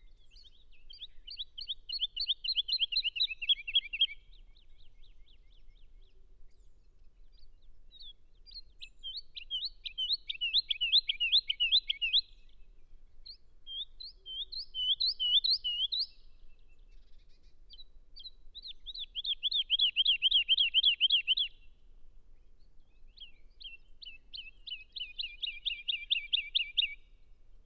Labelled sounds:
Woodlark (Lullula arborea)
- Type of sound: song